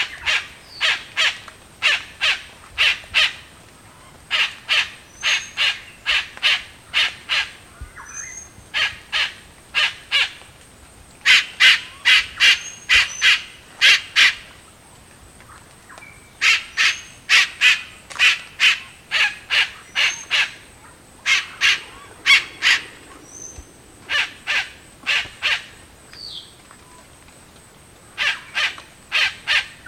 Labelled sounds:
Solomons Cockatoo (Cacatua ducorpsii)
- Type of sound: call